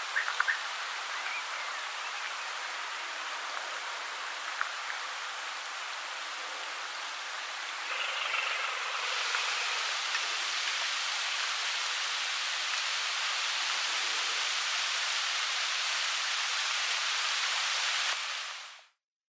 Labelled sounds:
Spotless Crake (Zapornia tabuensis)
- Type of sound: call